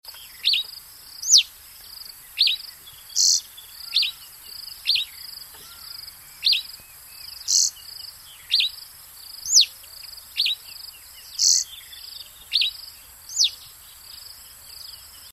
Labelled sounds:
Cape Sparrow (Passer melanurus)
- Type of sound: call
- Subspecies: vicinus
- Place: Pietersburg (Polokwane) Game Preserve, Limpopo, South Africa
- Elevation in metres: 1300
- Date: 2009-12-21 15:31